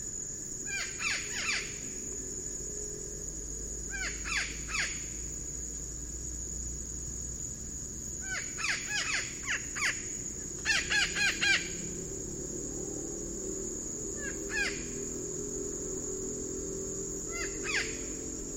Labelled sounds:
Blue-backed Parrot (Tanygnathus sumatranus)
- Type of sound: call
- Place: Toraut, Sulawesi, Indonesia
- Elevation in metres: 240
- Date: 2017-07-31 08:00